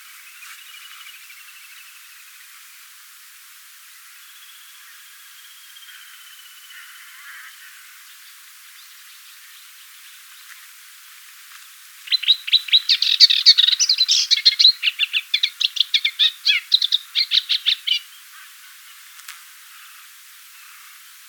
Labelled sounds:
Moustached Warbler (Acrocephalus melanopogon)
- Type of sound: song